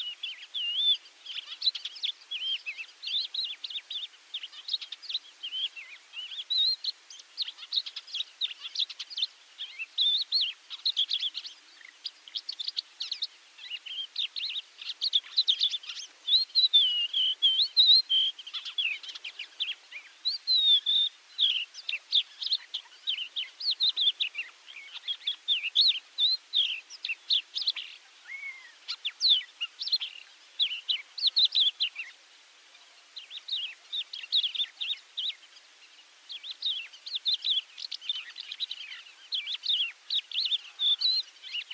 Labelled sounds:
Crested Lark (Galerida cristata)